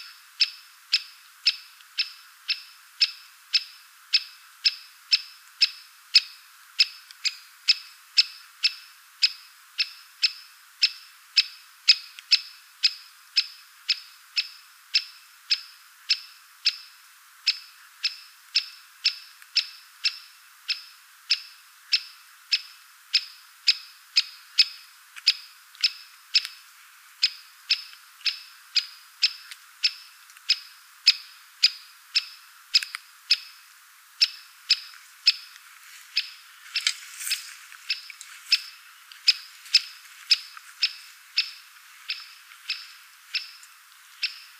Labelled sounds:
Great Spotted Woodpecker (Dendrocopos major)
- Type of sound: call